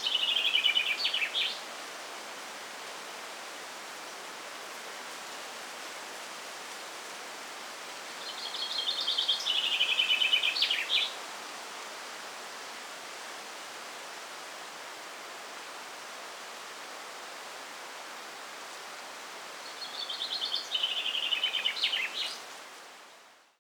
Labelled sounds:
Common Chaffinch (Fringilla coelebs)
- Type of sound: song